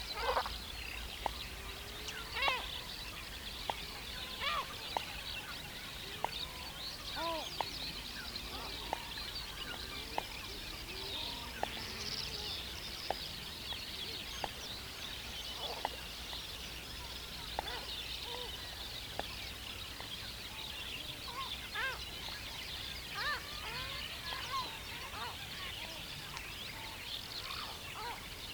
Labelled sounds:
Eurasian Coot (Fulica atra)